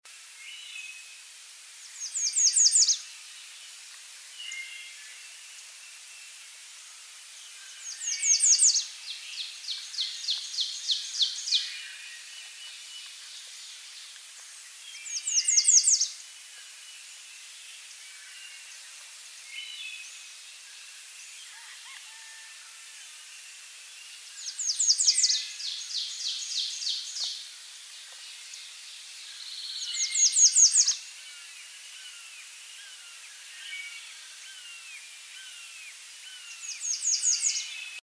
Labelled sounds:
American Redstart (Setophaga ruticilla)
- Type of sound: song
- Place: United States Shad Landing St Pk, Worcester, Maryland, United States
- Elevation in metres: 0
- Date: 1995-04-30